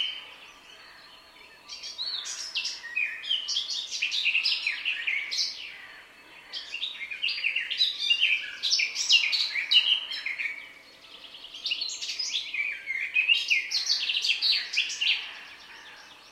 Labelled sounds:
Garden Warbler (Sylvia borin)